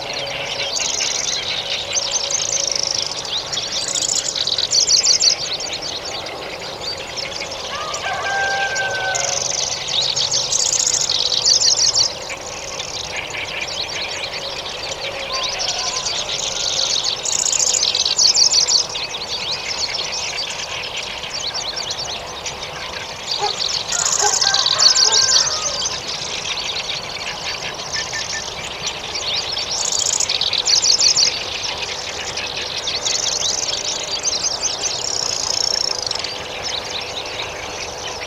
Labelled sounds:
Pallas's Grasshopper Warbler (Helopsaltes certhiola)